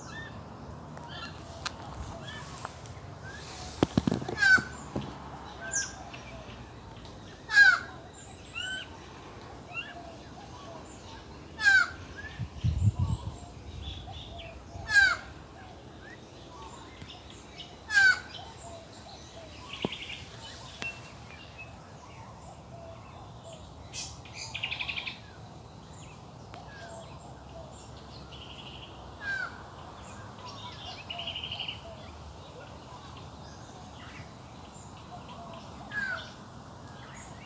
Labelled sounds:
Helmeted Friarbird (Philemon buceroides)
- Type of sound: call